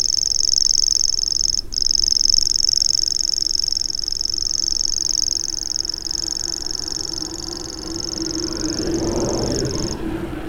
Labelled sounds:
Common Grasshopper Warbler (Locustella naevia)
- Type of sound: song